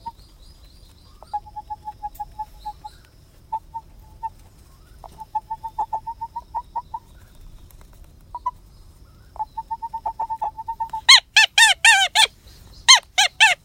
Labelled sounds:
White-necked Petrel (Pterodroma cervicalis)
- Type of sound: call